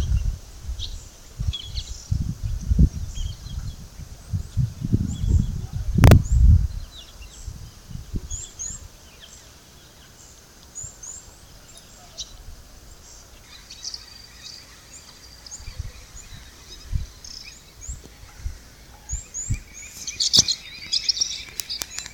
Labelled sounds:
Ethiopian Swallow (Hirundo aethiopica)